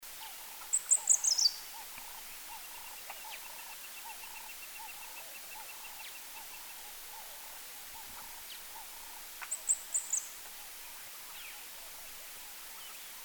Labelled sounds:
Pink-breasted Lark (Calendulauda poecilosterna)
- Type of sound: song
- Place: Shaba National Reserve, Kenya
- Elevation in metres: 800
- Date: 2018-11-15 07:39